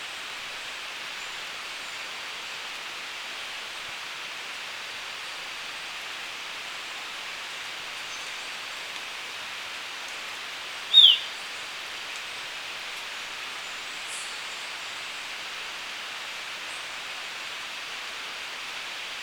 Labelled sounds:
Ochre-breasted Antpitta (Grallaricula flavirostris)
- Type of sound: song